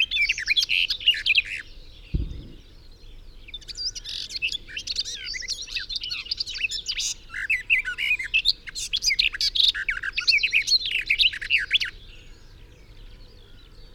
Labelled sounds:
Garden Warbler (Sylvia borin)
- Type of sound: song